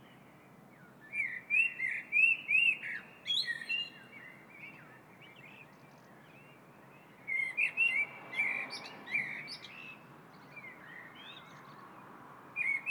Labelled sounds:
Common Blackbird (Turdus merula)